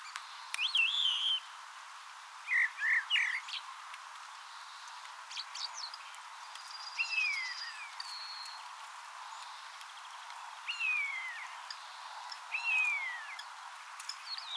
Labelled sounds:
Common Starling (Sturnus vulgaris)
- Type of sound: song
- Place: Berlin, Berlin, Germany
- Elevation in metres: 40
- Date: 2017-03-04 09:30
- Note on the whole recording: Imitation of Common Blackbird, Common Bussard, Common Chaffinch, Woodlark, Black-headed Gull, Western Jackdaw, Eurasian Wryneck, Eurasian Skylark, Eurasian Coot, Great Spotted Woodpecker, Common Rosefinch and Eurasian Golden Oriol. (High Pass Filter used)